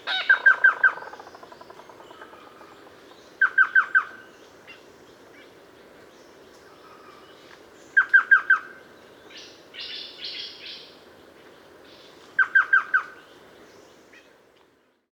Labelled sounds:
Orange-breasted Trogon (Harpactes oreskios)
- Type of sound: song